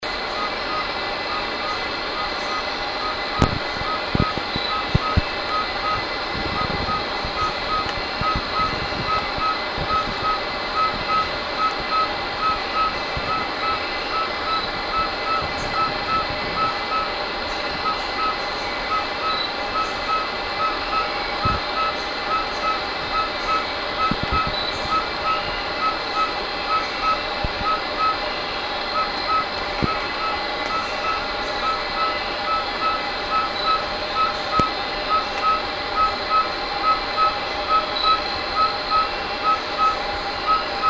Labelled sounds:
Cloud-forest Pygmy Owl (Glaucidium nubicola)
- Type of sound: song
- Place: Parque Natural Tatama, Colombia
- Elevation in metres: 2400
- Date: 2013-03-26 18:30